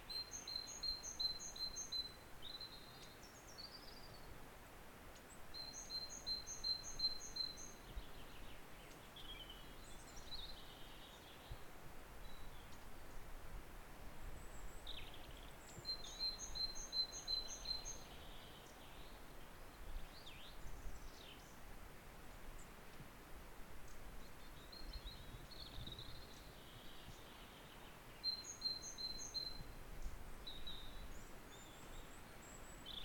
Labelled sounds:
Great Tit (Parus major)
- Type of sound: song